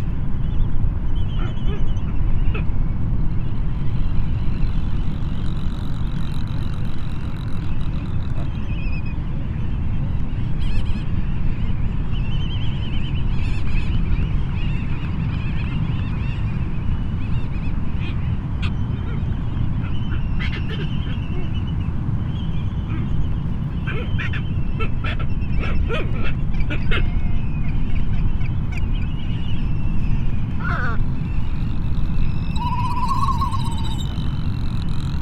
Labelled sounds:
Red-tailed Tropicbird (Phaethon rubricauda)
- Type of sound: call